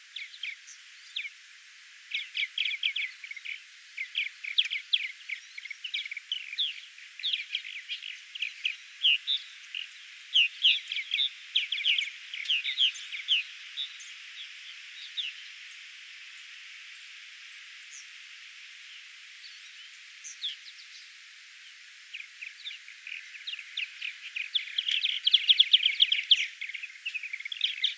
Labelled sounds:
Purple Martin (Progne subis)
- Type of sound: song